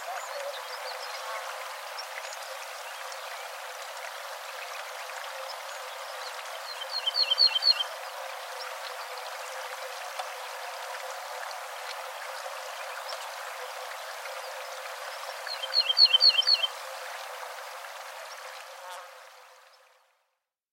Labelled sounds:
Ortolan Bunting (Emberiza hortulana)
- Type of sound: song